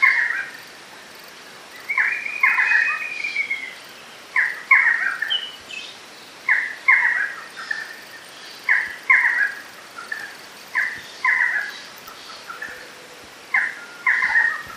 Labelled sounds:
Barred Forest Falcon (Micrastur ruficollis)
- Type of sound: song